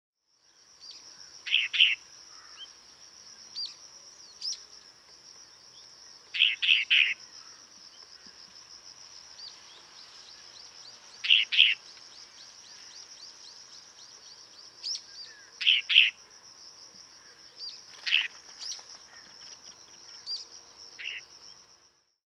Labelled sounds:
Light-vented Bulbul (Pycnonotus sinensis)
- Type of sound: call
- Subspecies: orii
- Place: Ishigaki-jima, west side 0 -, Japan
- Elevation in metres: 20
- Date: 2015-05-27 9:30